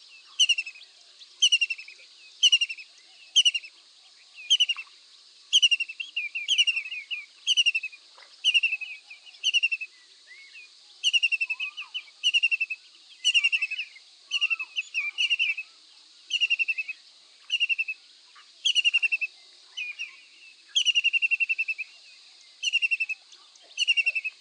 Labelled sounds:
White-throated Kingfisher (Halcyon smyrnensis)
- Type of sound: call